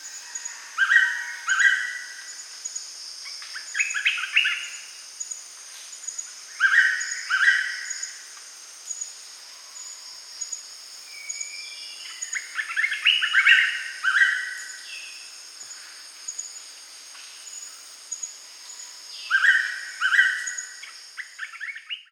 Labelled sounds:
Blue-winged Pitta (Pitta moluccensis)
- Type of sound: song